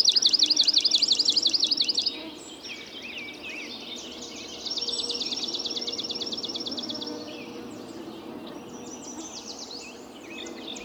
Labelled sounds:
Swamp Sparrow (Melospiza georgiana)
- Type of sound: song